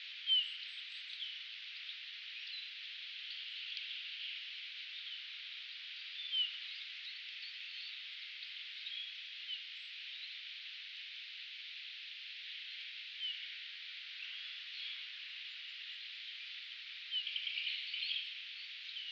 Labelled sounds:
Eurasian Bullfinch (Pyrrhula pyrrhula)
- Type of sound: call
- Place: Quinçay, Vienne, Nouvelle-Aquitaine, France
- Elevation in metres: 130
- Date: 2020-03-28 14:15